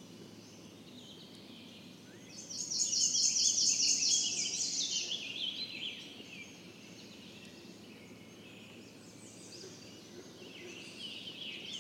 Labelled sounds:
Prothonotary Warbler (Protonotaria citrea)
- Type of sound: song